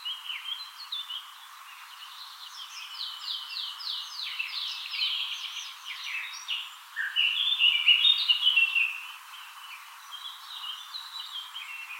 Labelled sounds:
Song Thrush (Turdus philomelos)
- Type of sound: song